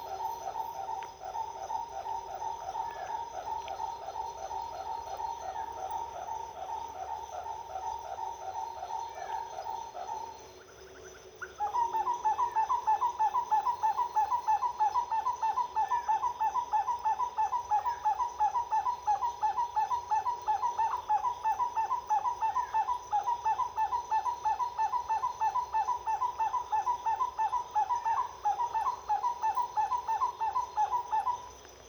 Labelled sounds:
Spot-winged Wood Quail (Odontophorus capueira)